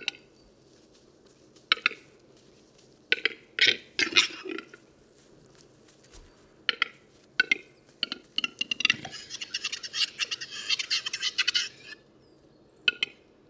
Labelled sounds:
Western Capercaillie (Tetrao urogallus)
- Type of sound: song